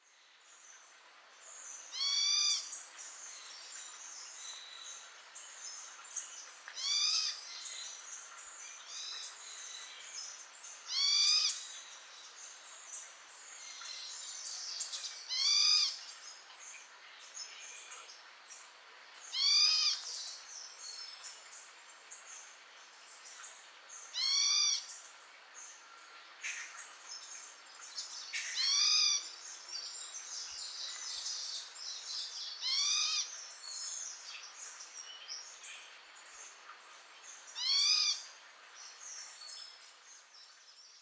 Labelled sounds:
Orange-billed Nightingale-Thrush (Catharus aurantiirostris)
- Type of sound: call, song
- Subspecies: melpomene
- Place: Finca El Pilar, San Cristobal El Bajo, Sacatepequez, Guatemala
- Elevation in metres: 1700
- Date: 2017-11-04 11:00
- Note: Single bird calling from undergrowth. Alarm call?